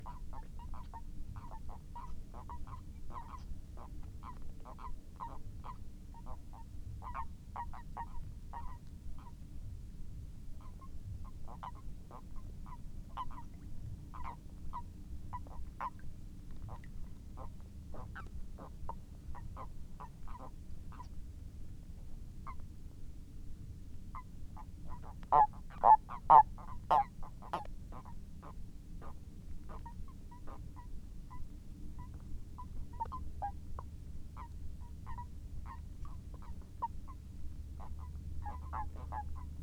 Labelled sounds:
Common Toad (Bufo bufo)
- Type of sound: advertisement call
- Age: adult
- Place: Ryedale District (near Helperthorpe), North Yorkshire, England, United Kingdom
- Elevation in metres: 80
- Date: 2024-03-19 01:47
- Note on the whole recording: Common toad and common frog calls ... from an unattended time edited extended recording ... toads and frogs spawning in a local garden pond